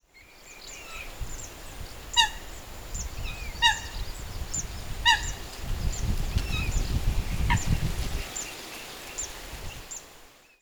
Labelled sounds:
Eurasian Coot (Fulica atra)
- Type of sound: call
- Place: Marjal dels Moros (Sagunt), Valencia, Comunidad Valenciana, Spain
- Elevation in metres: 0
- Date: 2020-07-09 19:30
- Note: Grabado en la orilla de una laguna con vegetación palustre y arbolado de ribera (Tamarix y Populus alba)